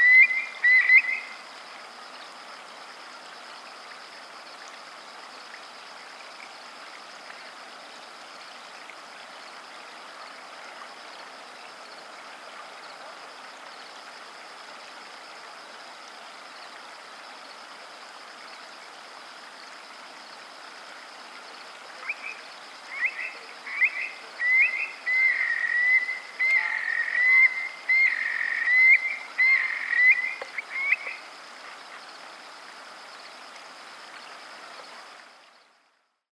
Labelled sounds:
Eurasian Stone-curlew (Burhinus oedicnemus)
- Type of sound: song